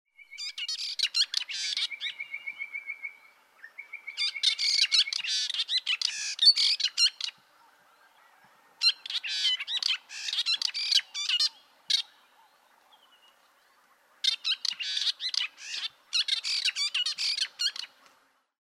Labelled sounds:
Glossy-backed Drongo (Dicrurus divaricatus)
- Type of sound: song
- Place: Negele - Yabello road, Ethiopia
- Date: 2015-12-14 8:00
- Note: ID only based on distribution